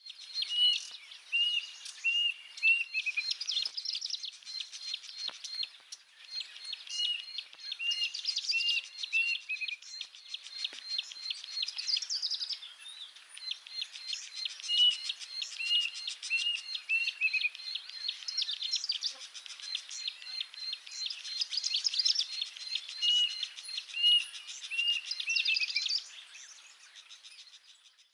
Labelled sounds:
Plaintive Cuckoo (Cacomantis merulinus)
- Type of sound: song
- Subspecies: querulus
- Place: Ban Na Khouay, Vientiane Prefecture, Laos
- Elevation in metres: 170
- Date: 2020-04-04 08:00